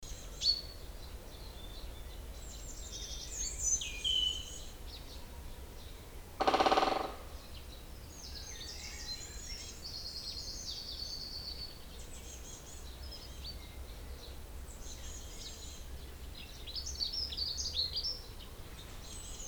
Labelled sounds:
Great Spotted Woodpecker (Dendrocopos major)
- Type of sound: call, drumming
- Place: United Kingdom Ryedale District (near West Lutton), North Yorkshire, England, United Kingdom
- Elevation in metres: 110
- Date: 2013-03-31 08:00